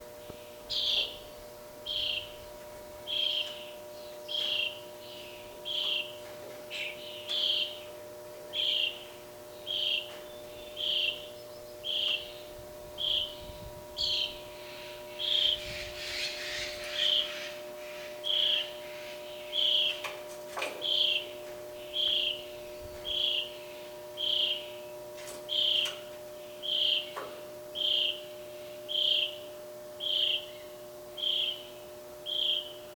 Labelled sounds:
Common Starling (Sturnus vulgaris)
- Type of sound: call
- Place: Ethridge, Toole County, Montana, United States
- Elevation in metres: 1100
- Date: 2017-05-29 11:55